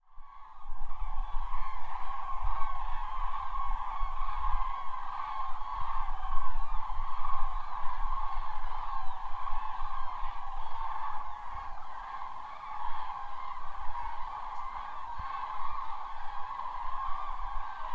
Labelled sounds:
Common Crane (Grus grus)
- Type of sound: call
- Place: Gmina Urszulin (near Zastawie, Gmina Urszulin), Włodawa County, Lublin Voivodeship, Poland
- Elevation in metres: 170
- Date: 2015-08-31 02:00
- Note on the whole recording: Hundreds of birds in a dormitory